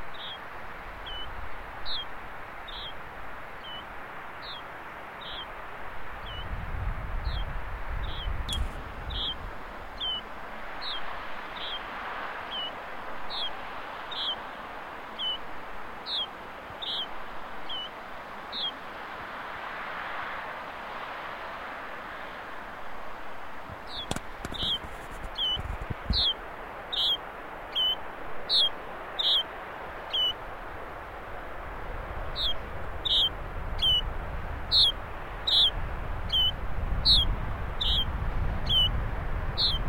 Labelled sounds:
Yellow-bridled Finch (Melanodera xanthogramma)
- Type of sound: song